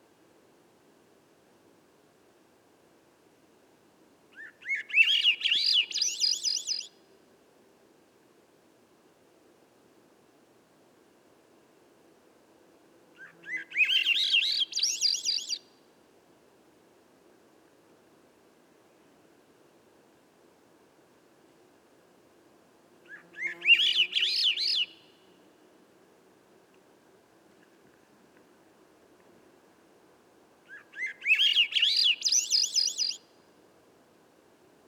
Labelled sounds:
Swainson's Thrush (Catharus ustulatus)
- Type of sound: song